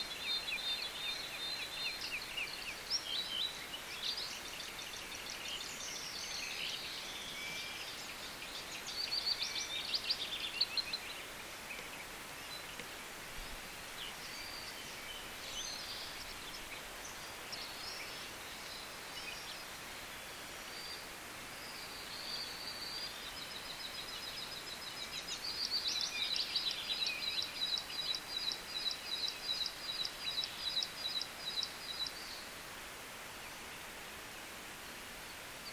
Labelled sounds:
Bluethroat (Luscinia svecica)